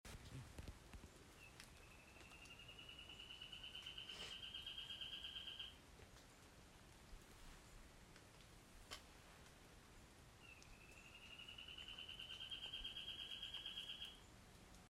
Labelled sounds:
Narino Tapaculo (Scytalopus vicinior)
- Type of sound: song
- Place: Pueblo Rico, Risaralda, Colombia
- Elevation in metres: 2400
- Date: 2022-12-19 07:30